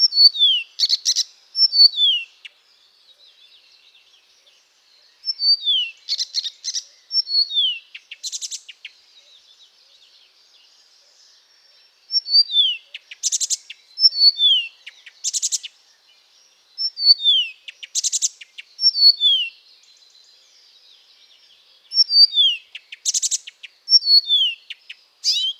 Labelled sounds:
Blyth's Reed Warbler (Acrocephalus dumetorum)
- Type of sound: song